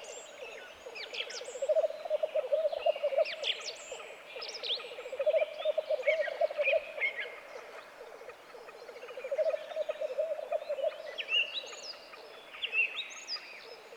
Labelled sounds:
Black Grouse (Lyrurus tetrix)